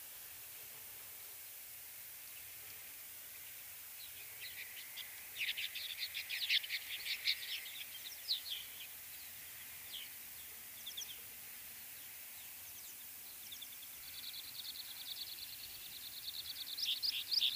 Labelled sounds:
Buff-bellied Pipit (Anthus rubescens)